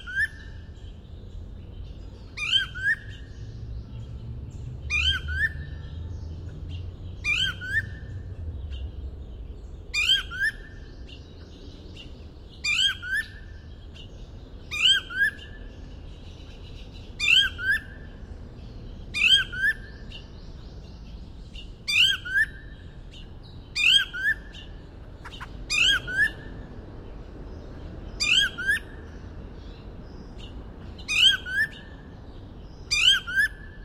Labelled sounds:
Clay-colored Thrush (Turdus grayi)
- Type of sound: call